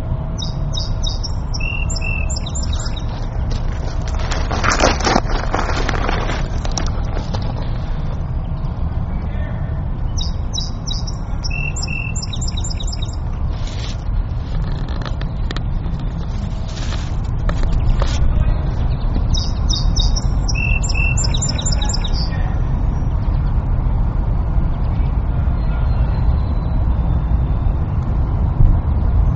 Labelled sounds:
Song Sparrow (Melospiza melodia)
- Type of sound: song